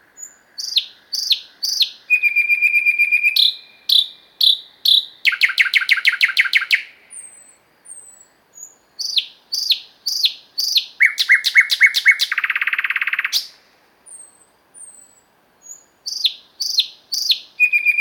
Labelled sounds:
Thrush Nightingale (Luscinia luscinia)
- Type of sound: song